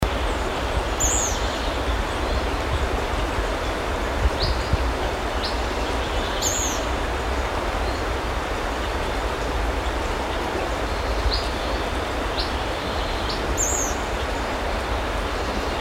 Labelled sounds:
Variegated Flycatcher (Empidonomus varius)
- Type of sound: call
- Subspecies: varius
- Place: Salta: Aguas Calientes, Reserva Nacional Pizarro, Argentina
- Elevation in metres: 550
- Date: 2019-10-19